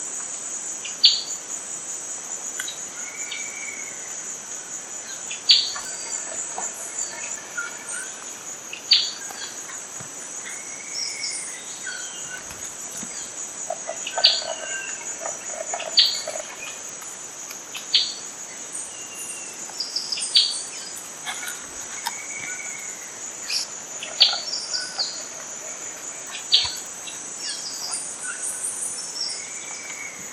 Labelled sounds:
Guianan Tyrannulet (Zimmerius acer)
- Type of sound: song
- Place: Presidente Figueiredo, Amazonas, Brazil
- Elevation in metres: 70
- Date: 2019-08-01 10:20